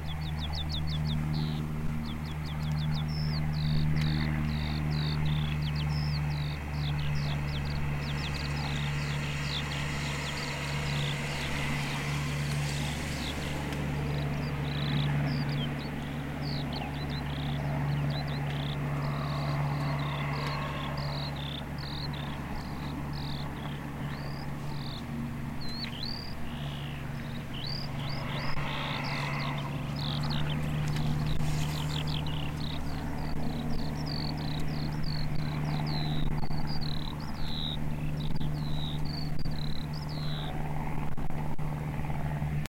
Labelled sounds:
Eurasian Skylark (Alauda arvensis)
- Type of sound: Recorded on a Marantz PMD661 recorder using a Sennheiser ME66 microphone. playback-used:no